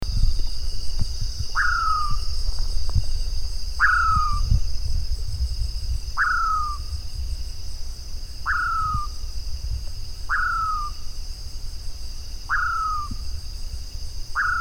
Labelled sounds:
Ocellated Poorwill (Nyctiphrynus ocellatus)
- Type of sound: song
- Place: Forestal Belga (Cruce Caballero), San Pedro, Misiones, Argentina
- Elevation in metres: 420
- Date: 2019-10-10 20:30
- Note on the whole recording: BLL513-32 "AVES ARGENTINAS/AOP Inventario Fauna"